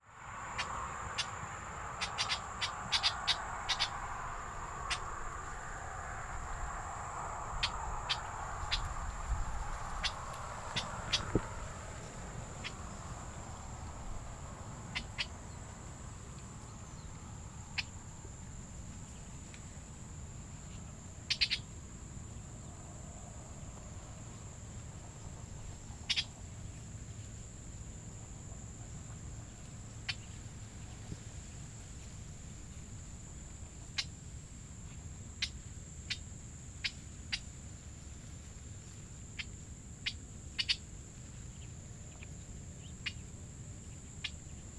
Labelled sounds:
Clamorous Reed Warbler (Acrocephalus stentoreus)
- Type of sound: call
- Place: Al Maha / Saih as Siderah road, Abu Dhabi, United Arab Emirates
- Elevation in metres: 50
- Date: 2019-11-01 07:00
- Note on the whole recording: Calling from dense phragmites in roadside pools. Occasional quiet 'tak' in background is most likely Bluethroat, but this not certain